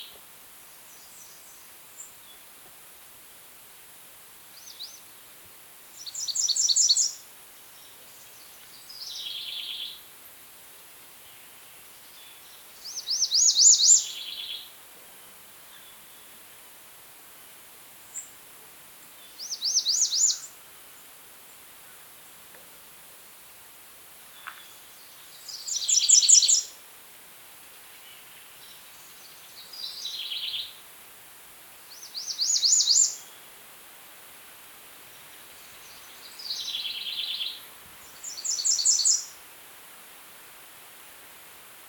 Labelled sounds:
American Redstart (Setophaga ruticilla)
- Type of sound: song